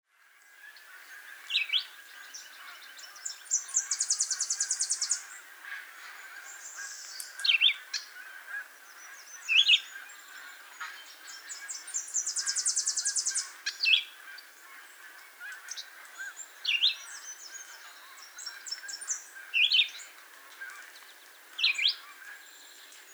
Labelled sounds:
Philadelphia Vireo (Vireo philadelphicus)
- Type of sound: call, song
- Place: Réserve nationale de faune du cap Tourmente, La Côte-de-Beaupré, Québec, Canada
- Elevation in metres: 0
- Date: 2015-05-17 09:44
- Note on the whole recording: Presumably same individual as in XC298975. Habitat: shrubland, mature deciduous forest, swamp